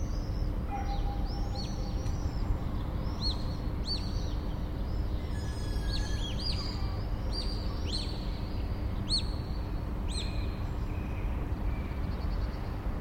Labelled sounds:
Alpine Swift (Tachymarptis melba)
- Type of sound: flight call